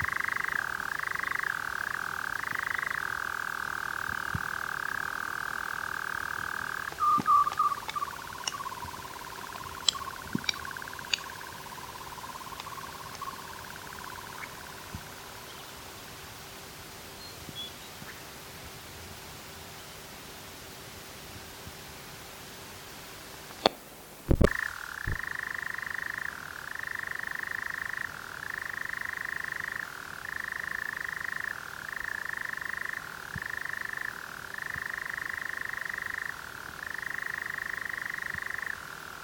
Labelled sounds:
European Nightjar (Caprimulgus europaeus)
- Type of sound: song